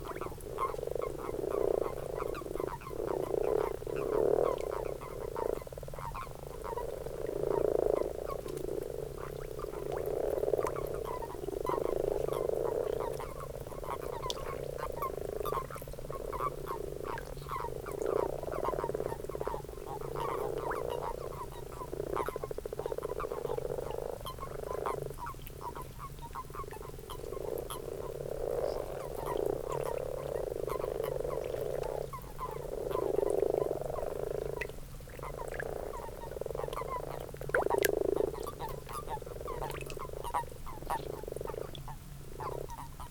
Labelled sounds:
Common Frog (Rana temporaria)
- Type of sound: advertisement call